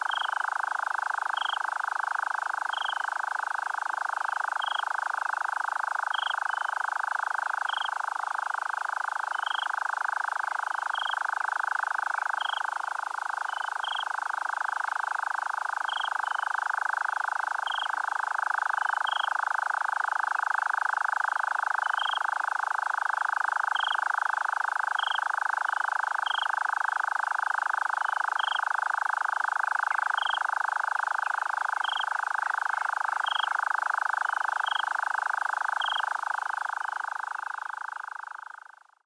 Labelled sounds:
Rufous-cheeked Nightjar (Caprimulgus rufigena)
- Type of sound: call